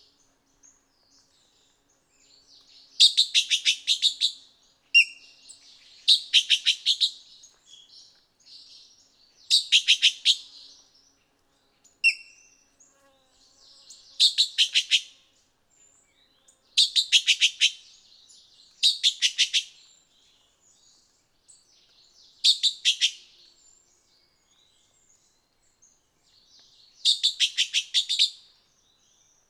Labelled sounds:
Yellow-billed Blue Magpie (Urocissa flavirostris)
- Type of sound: call